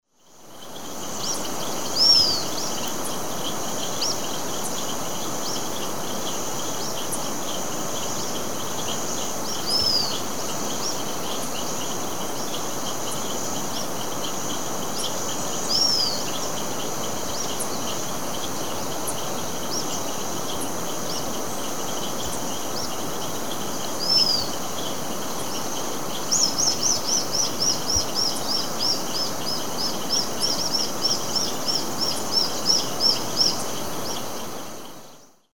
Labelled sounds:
White-fronted Tyrannulet (Phyllomyias zeledoni)
- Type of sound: call, calls
- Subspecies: leucogonys
- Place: Cuzco: 'Cock-of-the-rock Lodge', San Pedro, Manu road, Peru
- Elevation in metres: 1400